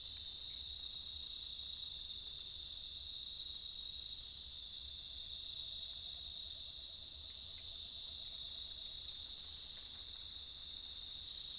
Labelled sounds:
'Santa Marta' Screech-Owl (Megascops sp)
- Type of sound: song